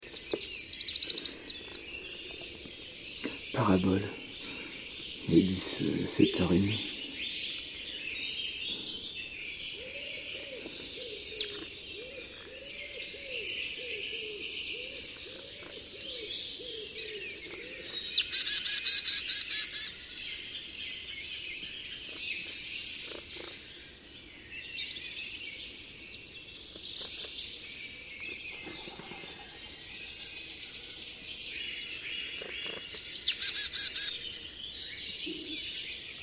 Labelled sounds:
Marsh Tit (Poecile palustris)
- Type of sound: song
- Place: Évosges, Ain, Auvergne-Rhône-Alpes, France
- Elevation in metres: 900
- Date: 2019-04-18 08:30